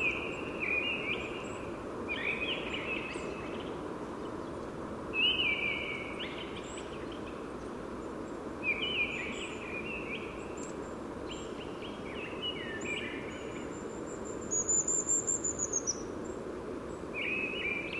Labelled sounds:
Mistle Thrush (Turdus viscivorus)